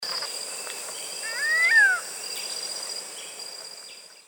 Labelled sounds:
Grey-headed Kite (Leptodon cayanensis)
- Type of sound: flight call
- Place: Iguazu National Park, Misiones, Argentina
- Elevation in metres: 175
- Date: 2002-11-19 08:25
- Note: Yacaratia trail. Humid forest. One call by a bird circling high above the forest